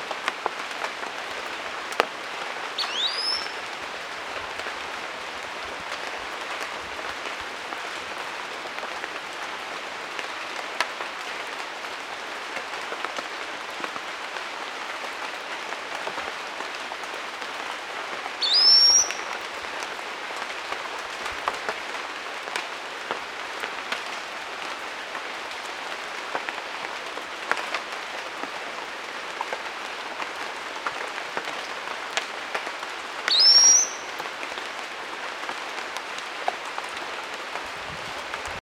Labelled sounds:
Olive Manakin (Xenopipo uniformis)
- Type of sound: song